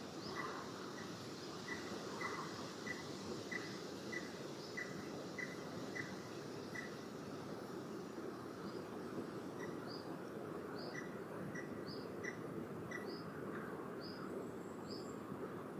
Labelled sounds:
Grey-headed Woodpecker (Picus canus)